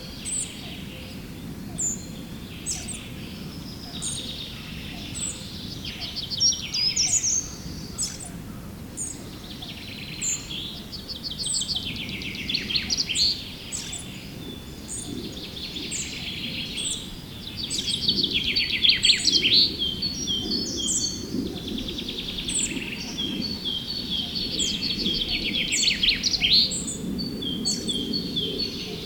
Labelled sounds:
Spotted Flycatcher (Muscicapa striata)
- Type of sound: song
- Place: Kalmthout, Antwerpen, Vlaanderen, Belgium
- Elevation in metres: 30
- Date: 2018-05-26 00:00